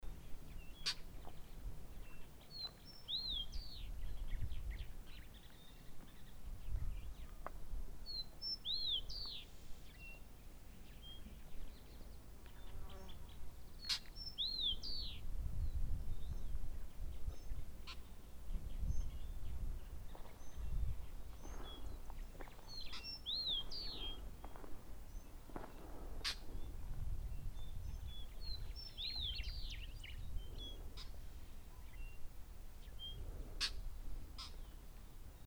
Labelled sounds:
Brown-backed Mockingbird (Mimus dorsalis)
- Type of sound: alarm call
- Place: Rio Seco, Yavi, Jujuy, Argentina
- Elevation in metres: 3500
- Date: 2012-02-14 13:00